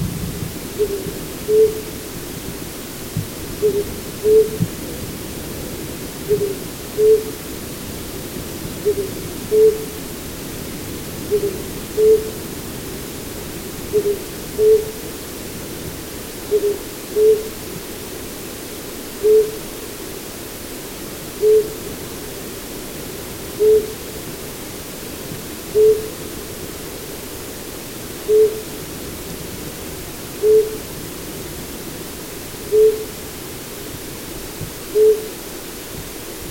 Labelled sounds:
Flammulated Owl (Psiloscops flammeolus)
- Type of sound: call